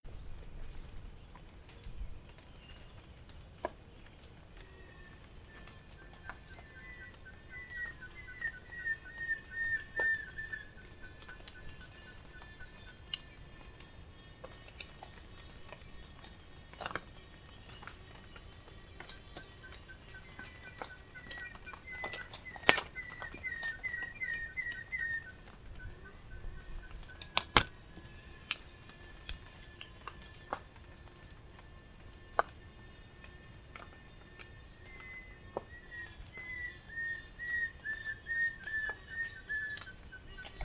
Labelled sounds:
Yellow-casqued Hornbill (Ceratogymna elata)
- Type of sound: call
- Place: Tiwai Island Wildlife Sanctuary, Sierra Leone
- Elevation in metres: 130
- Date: 2022-12-05 10:00